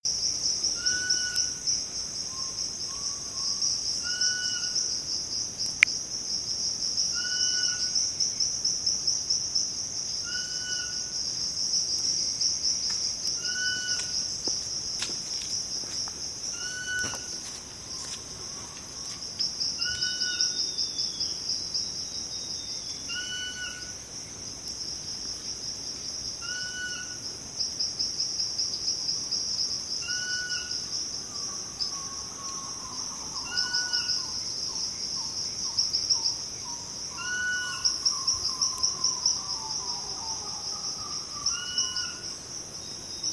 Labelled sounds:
Large-headed Flatbill (Ramphotrigon megacephalum)
- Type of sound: call
- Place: Parque Zoobotânico da Universidade Federal do Acre, Brazil
- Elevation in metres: 160
- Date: 2017-12-19 09:30